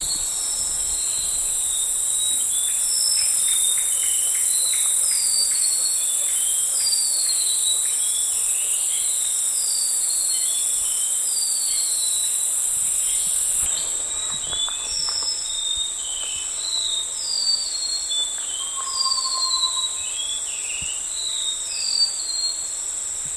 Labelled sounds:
Golden-bellied Gerygone (Gerygone sulphurea)
- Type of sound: song
- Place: Tabin Wildlife Preserve, Lahad Datu, Sabah, Malaysia
- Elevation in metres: 280
- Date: 2013-08-24 10:00